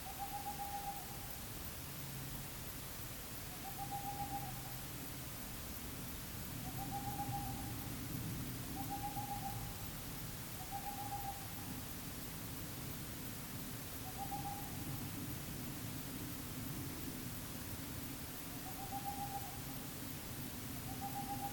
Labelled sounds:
Boreal Owl (Aegolius funereus)